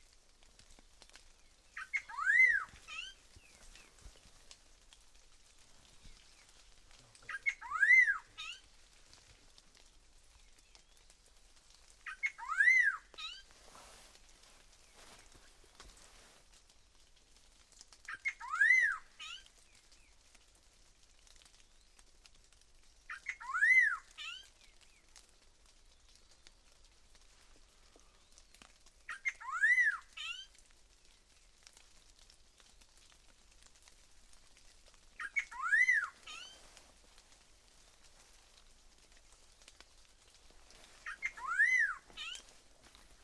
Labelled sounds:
Great Parrotbill (Conostoma aemodium)
- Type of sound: song